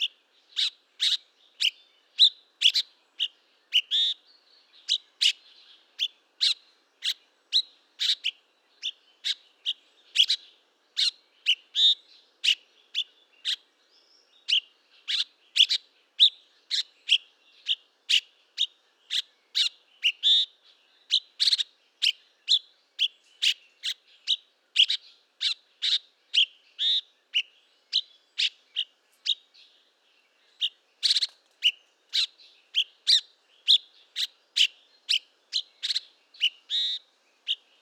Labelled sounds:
Chestnut Bulbul (Hemixos castanonotus)
- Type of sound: song